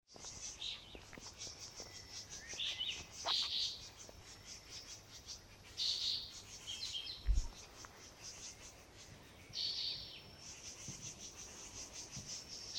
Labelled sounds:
Sultan Tit (Melanochlora sultanea)
- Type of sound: call, song
- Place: Khao Yai National Park, Nakhon Ratchasima, Thailand
- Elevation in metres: 750
- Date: 2017-07-22 05:39